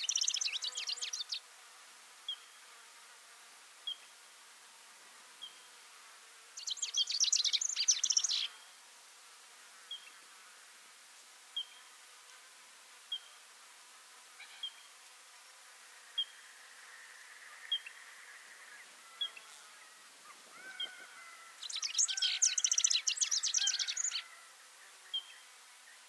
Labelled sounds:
Rufous-crowned Sparrow (Aimophila ruficeps)
- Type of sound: song